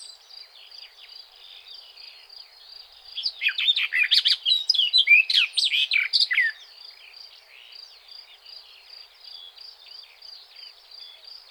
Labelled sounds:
Barred Warbler (Curruca nisoria)
- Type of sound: song